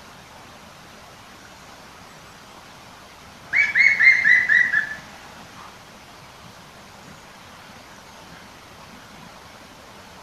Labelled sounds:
European Green Woodpecker (Picus viridis)
- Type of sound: call